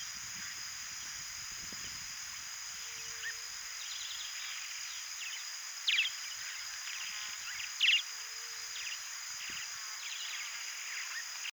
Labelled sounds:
Grey-breasted Martin (Progne chalybea)
- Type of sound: call